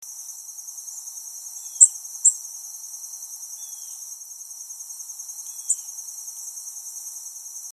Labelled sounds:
American Yellow Warbler (Setophaga aestiva)
- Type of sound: flight call
- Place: Higbee Beach, Cape May, New Jersey, United States
- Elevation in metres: 0
- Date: 2012-09-10 07:15